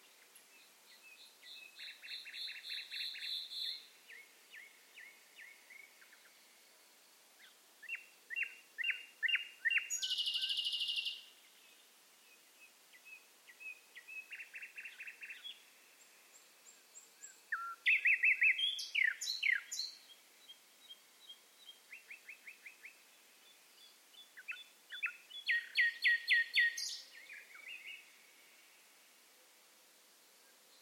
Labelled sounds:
Common Nightingale (Luscinia megarhynchos)
- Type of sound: song